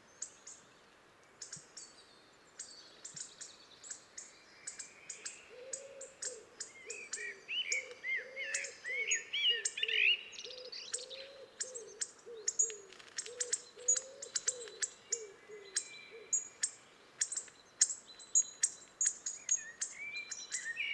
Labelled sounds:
Hawfinch (Coccothraustes coccothraustes)